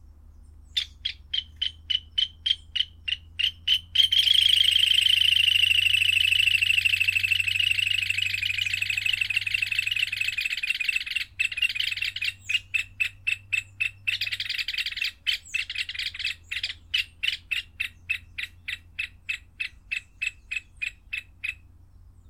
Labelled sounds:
Russet-crowned Crake (Rufirallus viridis)
- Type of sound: song
- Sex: female, male
- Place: Botucatu, São Paulo, Brazil
- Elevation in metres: 800
- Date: 2019-07-30 11:00